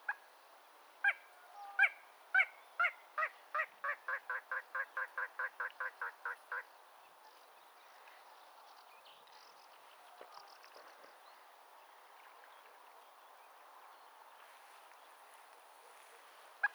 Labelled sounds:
Little Crake (Zapornia parva)
- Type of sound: song